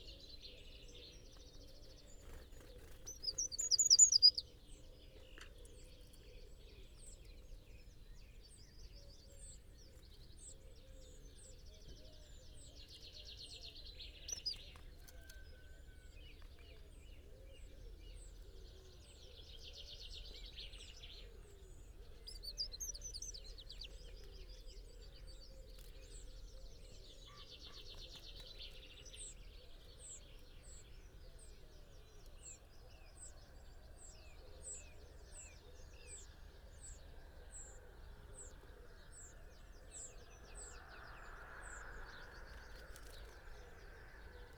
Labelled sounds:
Eurasian Wren (Troglodytes troglodytes)
- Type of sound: song